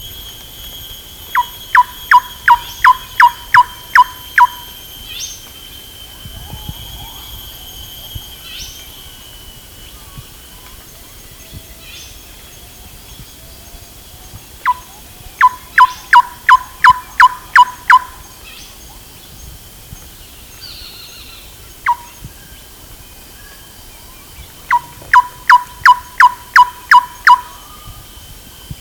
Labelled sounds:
Bold-striped Tit-Babbler (Mixornis bornensis)
- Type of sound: song
- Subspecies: bornensis
- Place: Uut Murung, Murung Raya Regency, Central Kalimantan, Indonesia
- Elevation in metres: 440
- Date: 2009-03-12 05:30